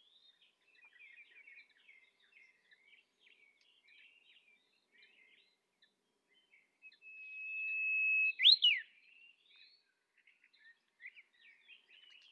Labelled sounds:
Brown-flanked Bush Warbler (Horornis fortipes)
- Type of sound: song